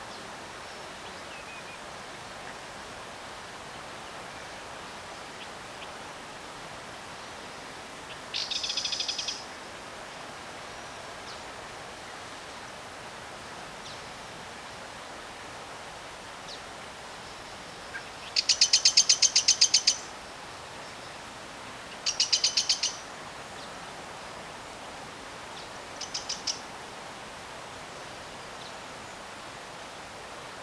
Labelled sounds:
Sardinian Warbler (Curruca melanocephala)
- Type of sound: call
- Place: Vila Nova de Cacela (near Tavira), Vila Real de Santo António, Faro, Portugal
- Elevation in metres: 0
- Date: 2019-02-04 16:52